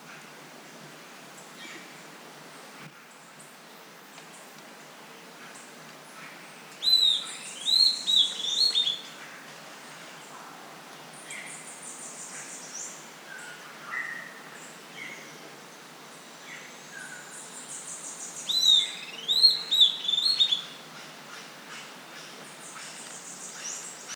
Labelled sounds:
Southern Antpipit (Corythopis delalandi)
- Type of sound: song